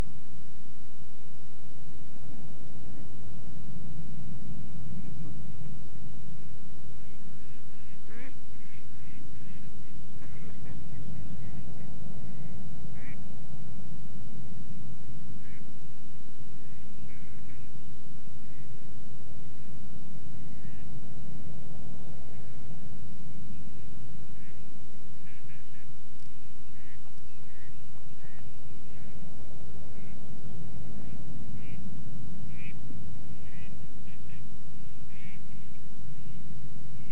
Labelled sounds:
Mallard (Anas platyrhynchos)
- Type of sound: nocturnal flight call
- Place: Tacumshane, Wexford, County Wexford, Ireland
- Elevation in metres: 0
- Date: 2022-05-02 02:00